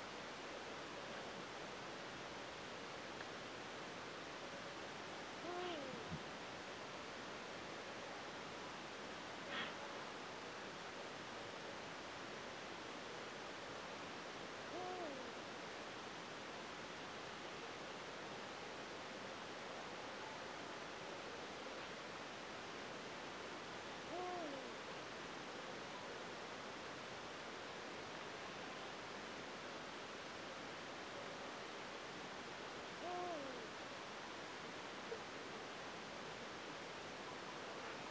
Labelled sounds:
Eurasian Eagle-Owl (Bubo bubo)
- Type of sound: song